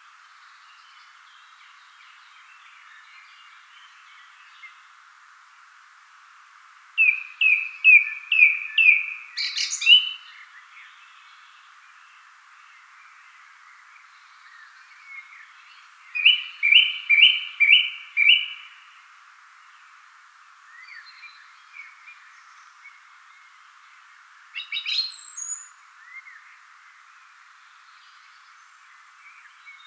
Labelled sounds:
Song Thrush (Turdus philomelos)
- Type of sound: song